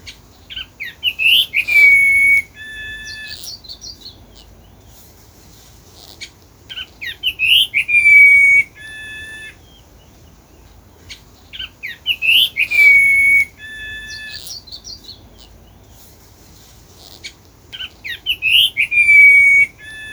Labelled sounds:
Rufous-headed Parrotbill (Psittiparus bakeri)
- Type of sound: call